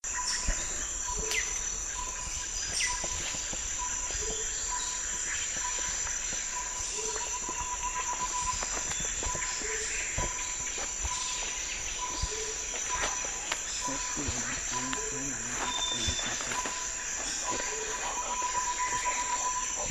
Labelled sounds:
Blue-headed Crested Flycatcher (Trochocercus nitens)
- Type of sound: song
- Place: Ankasa Game Reserve, Ghana
- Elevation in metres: 80
- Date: 2013-09-14 07:50